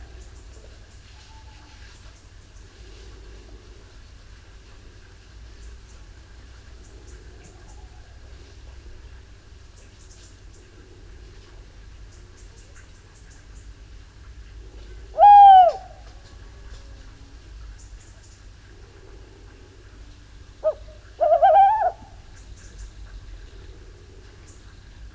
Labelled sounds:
Tawny Owl (Strix aluco)
- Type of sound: song